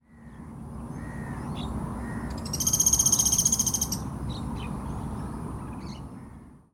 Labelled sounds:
Sunda Pygmy Woodpecker (Yungipicus moluccensis)
- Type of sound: call
- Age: juvenile
- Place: Sekinchan, Selangor, Malaysia
- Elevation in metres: 10
- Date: 2022-11-23 07:30